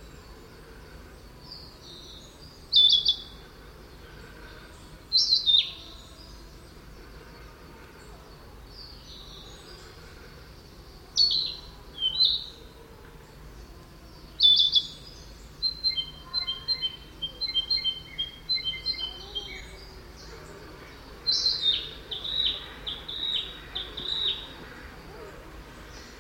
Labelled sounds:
Narcissus Flycatcher (Ficedula narcissina)
- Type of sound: song